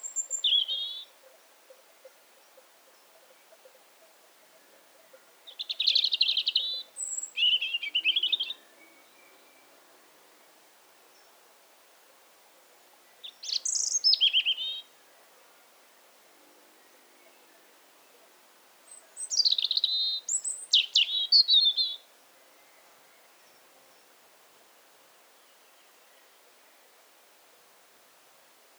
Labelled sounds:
European Robin (Erithacus rubecula)
- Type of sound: song